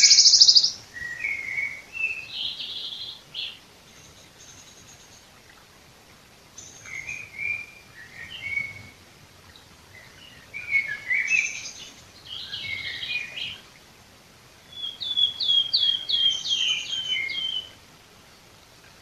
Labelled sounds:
Wood Warbler (Phylloscopus sibilatrix)
- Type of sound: song